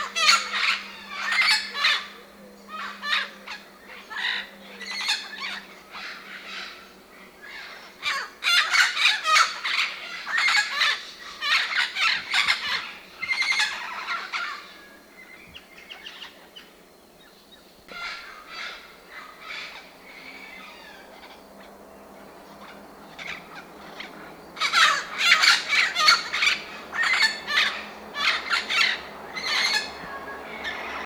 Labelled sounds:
Vinaceous-breasted Amazon (Amazona vinacea)
- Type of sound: call